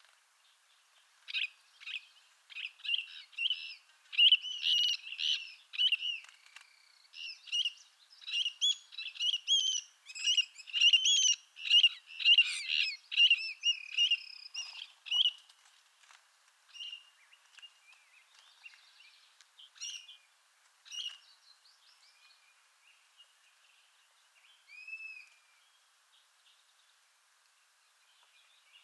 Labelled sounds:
Dusky-capped Flycatcher (Myiarchus tuberculifer)
- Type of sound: call